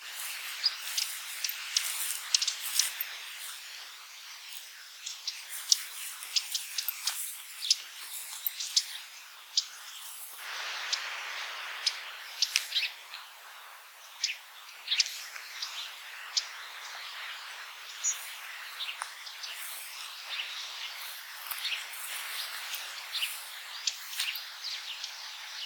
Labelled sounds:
Common Redstart (Phoenicurus phoenicurus)
- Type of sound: call, various calls
- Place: Frontignan, Hérault, Occitanie, France
- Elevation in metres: 0
- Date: 2017-05-04 13:00